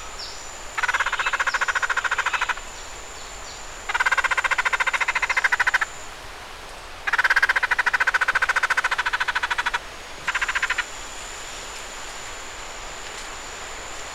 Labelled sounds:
Dusky Spinetail (Synallaxis moesta)
- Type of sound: song